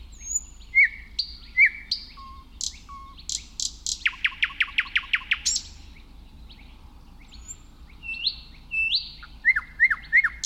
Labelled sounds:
Thrush Nightingale (Luscinia luscinia)
- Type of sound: song